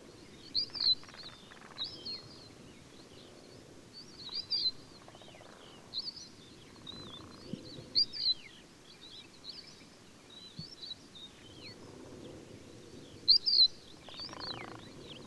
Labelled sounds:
Rufous-naped Lark (Mirafra africana)
- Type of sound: song